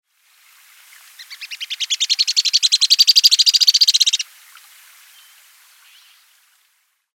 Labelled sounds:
Canyon Canastero (Asthenes pudibunda)
- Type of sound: song
- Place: Putre, XV Region, Chile
- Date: 2002-11-03